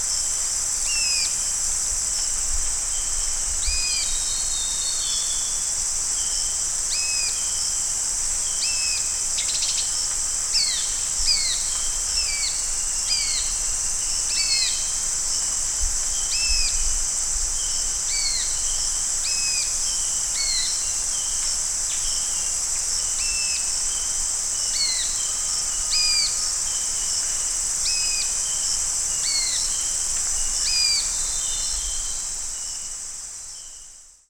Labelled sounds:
Whiskered Treeswift (Hemiprocne comata)
- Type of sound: song